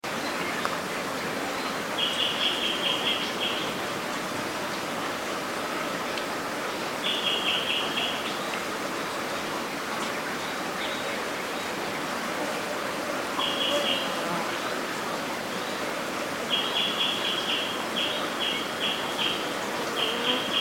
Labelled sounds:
Yellow-whiskered Greenbul (Eurillas latirostris)
- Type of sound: call, main contact call
- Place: Gwassi Hills, Kenya
- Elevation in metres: 1850
- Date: 2014-11-04 10:00